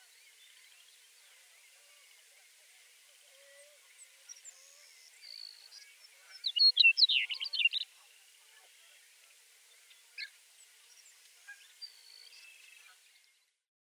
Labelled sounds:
Chestnut-collared Longspur (Calcarius ornatus)